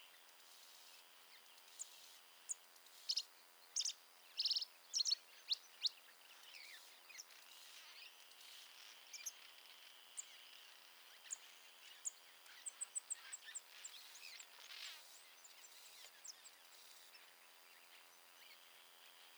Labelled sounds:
Botteri's Sparrow (Peucaea botterii)